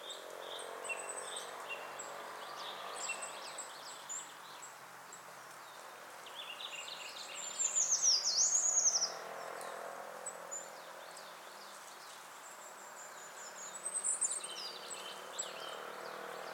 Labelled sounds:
Eurasian Treecreeper (Certhia familiaris)